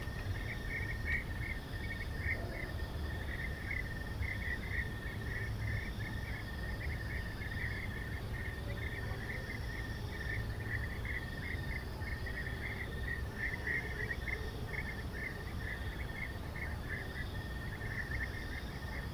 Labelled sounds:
European Bee-eater (Merops apiaster)
- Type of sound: flight call
- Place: Marrakech, Marrakech, Marrakech-Safi, Morocco
- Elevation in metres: 440
- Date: 2019-03-29 01:30